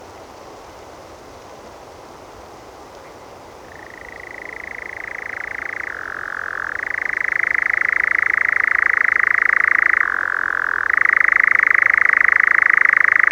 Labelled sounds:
European Nightjar (Caprimulgus europaeus)
- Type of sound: flight call, nocturnal flight call, song
- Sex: female, male
- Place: Forêt de Sénart (near Montgeron), Essonne, Île-de-France, France
- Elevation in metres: 90
- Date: 2021-05-11 22:47
- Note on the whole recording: A pair. Flight calls, wing beats and song